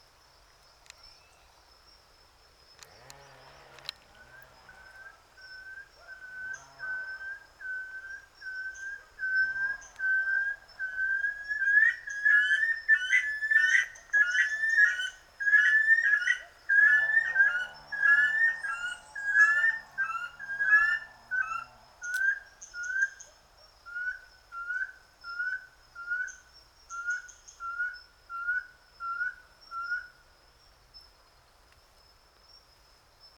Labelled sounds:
Uniform Crake (Amaurolimnas concolor)
- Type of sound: song
- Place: Joinville, Santa Catarina, Brazil
- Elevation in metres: 50
- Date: 2016-10-04 17:40